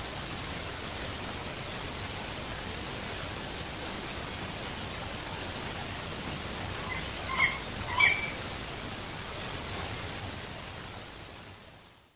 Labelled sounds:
Tawny Owl (Strix aluco)